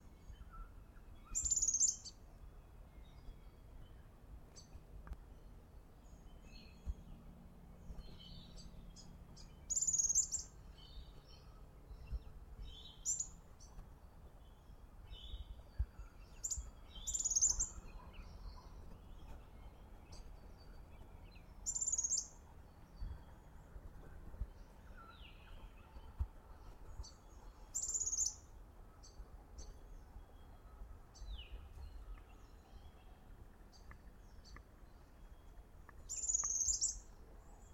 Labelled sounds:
Buff-rumped Thornbill (Acanthiza reguloides)
- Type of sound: call
- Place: Moggill State Forest, Australia
- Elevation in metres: 200
- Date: 2011-08-04